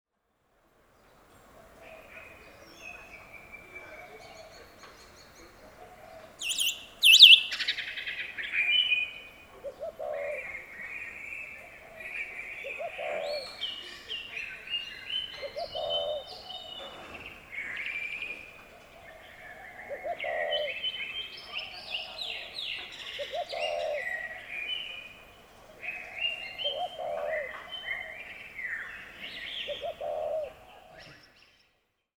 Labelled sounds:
Chinese Blackbird (Turdus mandarinus)
- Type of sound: song
- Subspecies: mandarinus
- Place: Tianlin Community, Shanghai, China
- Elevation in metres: 10
- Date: 2022-05-11 07:30
- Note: Sony PCM-D10 singing in flight